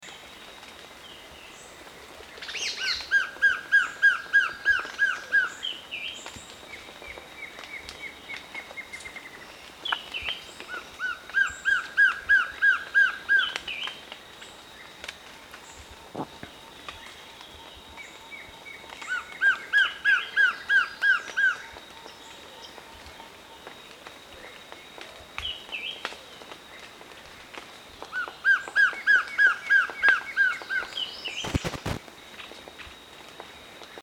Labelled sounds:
White-bearded Antshrike (Biatas nigropectus)
- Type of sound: song
- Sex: female, male
- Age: adult
- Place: Sao Jose dos Campos, state of Sao Paulo, Brazil
- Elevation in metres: 700
- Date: 2021-06-04 07:00